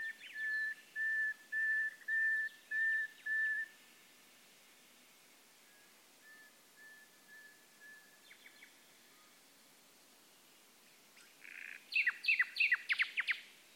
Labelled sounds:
Common Nightingale (Luscinia megarhynchos)
- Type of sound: song